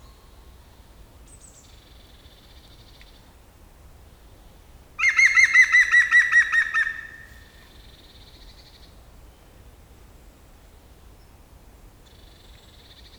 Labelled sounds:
European Green Woodpecker (Picus viridis)
- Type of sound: song
- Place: Malvern Hills, Worcestershire, England, United Kingdom
- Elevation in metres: 200
- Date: 2019-01-06 08:03